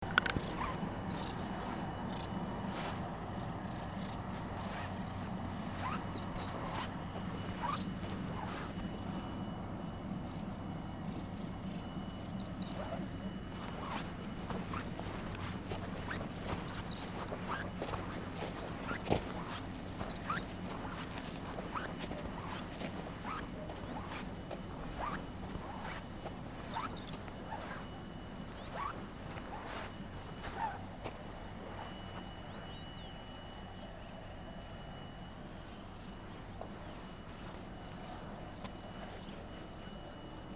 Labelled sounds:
White Wagtail (Motacilla alba)
- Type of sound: call
- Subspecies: ocularis
- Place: Khonuu, Momskiy Natsional'nyy Ulus, Respublika Sakha (Yakutiya), Russian Federation
- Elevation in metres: 200
- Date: 2021-06-07 13:00